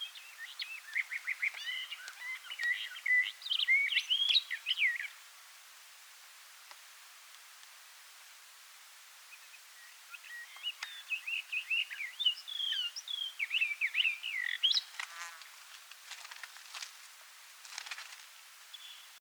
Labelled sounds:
Grey Thrasher (Toxostoma cinereum)
- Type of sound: song